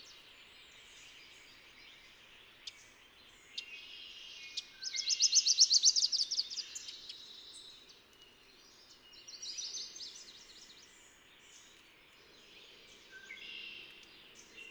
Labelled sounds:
Wilson's Warbler (Cardellina pusilla)